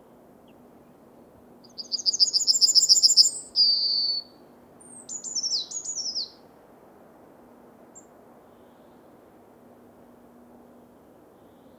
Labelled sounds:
Yellowhammer (Emberiza citrinella)
- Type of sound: song